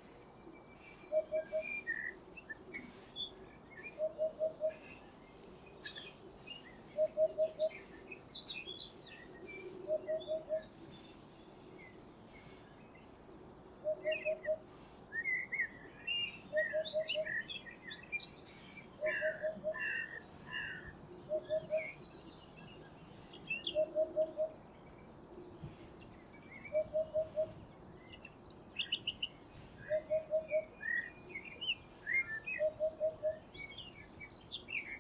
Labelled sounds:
Eurasian Hoopoe (Upupa epops)
- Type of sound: song